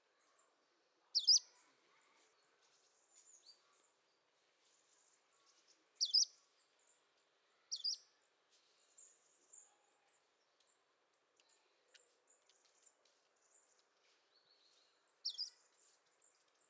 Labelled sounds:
Hume's Leaf Warbler (Phylloscopus humei)
- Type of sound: call
- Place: Geldermalsen, West Betuwe, Gelderland, Netherlands
- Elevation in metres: 10
- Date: 2020-11-29 15:44